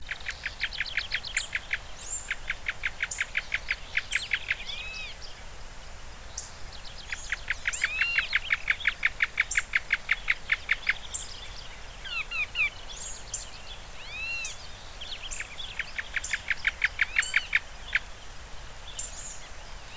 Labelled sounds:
Serra Antwren (Formicivora serrana)
- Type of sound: song
- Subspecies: littoralis
- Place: Arraial do Cabo, Rio de Janeiro, Brazil
- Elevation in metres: 0
- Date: 2004-07-27 07:30
- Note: ID certainty 100%. (Archiv. tape 324 side B track 26 seq. A)